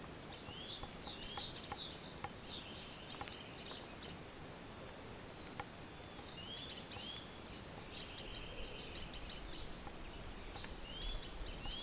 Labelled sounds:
European Robin (Erithacus rubecula)
- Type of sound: call
- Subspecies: rubecula
- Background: Dunnock (Prunella modularis)
- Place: Nassau near Weikersheim, Germany
- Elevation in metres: 290
- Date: 2012-04-06 09:27
- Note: Abnormal call, reminiscent of Wren. Bird was also seen while calling. Same bird as XC98362&XC98363